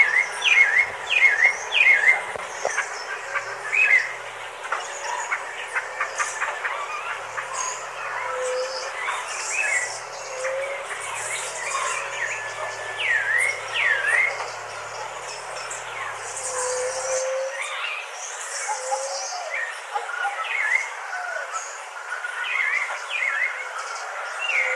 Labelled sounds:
Spectacled Thrush (Turdus nudigenis)